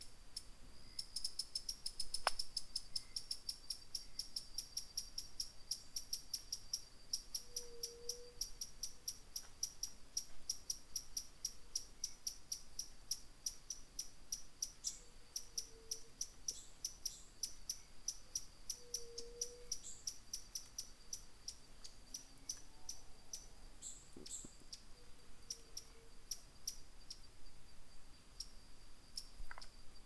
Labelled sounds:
Violet-capped Woodnymph (Thalurania glaucopis)
- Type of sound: song
- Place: Botucatu, São Paulo, Brazil
- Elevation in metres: 850
- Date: 2018-06-06 18:00